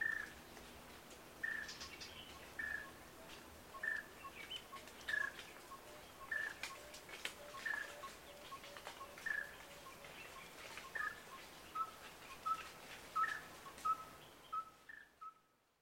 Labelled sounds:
Yellow-fronted Tinkerbird (Pogoniulus chrysoconus)
- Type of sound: song
- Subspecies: chrysoconus
- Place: M'bengué, Savanes, Ivory Coast
- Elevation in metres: 360
- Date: 2017-12-04 09:00